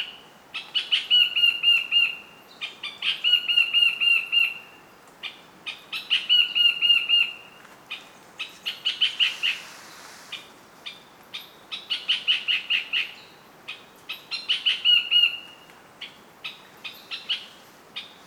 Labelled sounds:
Drongo Fantail (Chaetorhynchus papuensis)
- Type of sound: call